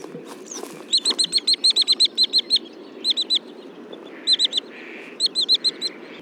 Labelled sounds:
Wood Sandpiper (Tringa glareola)
- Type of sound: call, flight call
- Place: San Tin Fishponds, New Territories, Hong Kong, China
- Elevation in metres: 5
- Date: 2020-12-29 10:00
- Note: Calls of flushed flock